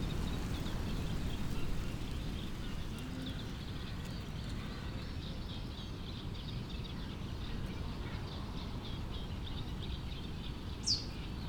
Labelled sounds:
Cetti's Warbler (Cettia cetti)
- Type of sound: song